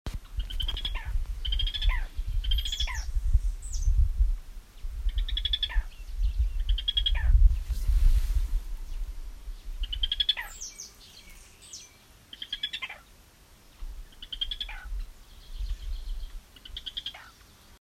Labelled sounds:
Galapagos Crake (Laterallus spilonota)
- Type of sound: call
- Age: adult
- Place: Highlands, Santa Cruz, Islas Galápagos, Ecuador
- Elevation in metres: 709
- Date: 2020-01-28 10:32
- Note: The recording was amplified by "+10 dB" on Adobe Audition software. Anything else was modified. Habitat: Area whit ferns as predominant vegetation, with some Scalesia and Psidium trees around. Behavior: Several (about 3) individuals vocalising, answering to this call. After calling, the bird was searching for food on the ground of this ferns area